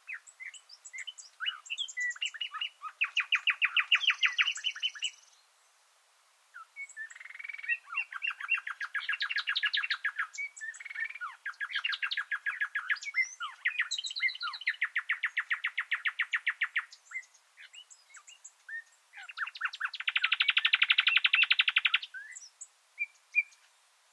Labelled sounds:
Sepia-brown Wren (Cinnycerthia olivascens)
- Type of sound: song